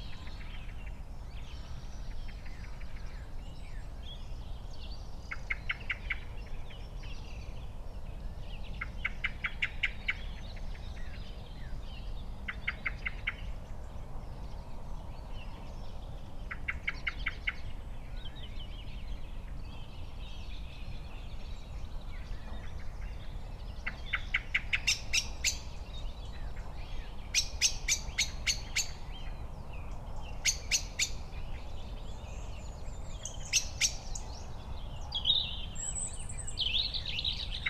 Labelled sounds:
Common Blackbird (Turdus merula)